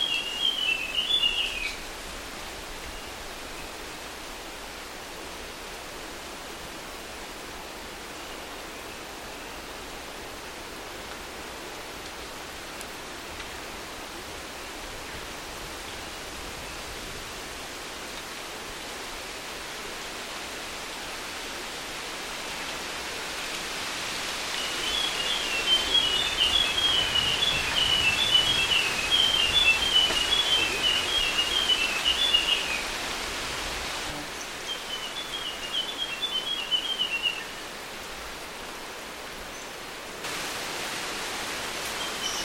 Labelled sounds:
Matinan Blue Flycatcher (Cyornis sanfordi)
- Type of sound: song